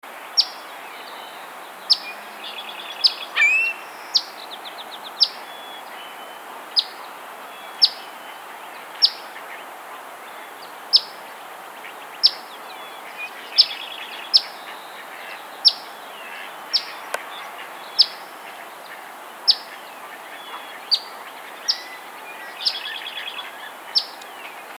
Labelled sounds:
Eastern Phoebe (Sayornis phoebe)
- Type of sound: call
- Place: Powderhorn Park, Minneapolis, Hennepin, Minnesota, United States
- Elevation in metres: 250
- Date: 2012-03-30 09:06
- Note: Sharp chip calls from a bird at mid-level in a Hackberry tree in an urban park